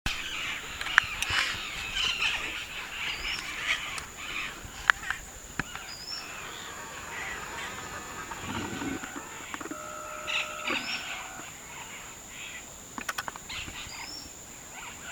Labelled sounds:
Blue-crowned Parakeet (Thectocercus acuticaudatus)
- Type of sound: song
- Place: San Carlos Guaroa, Meta, Colombia
- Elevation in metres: 220
- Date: 2013-10-02 06:00